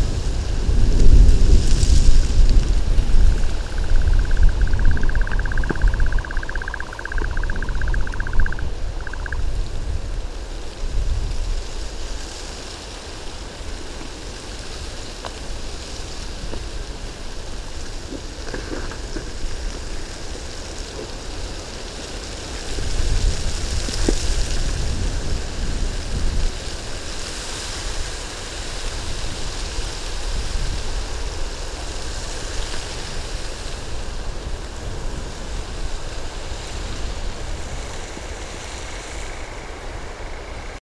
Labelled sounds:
European Nightjar (Caprimulgus europaeus)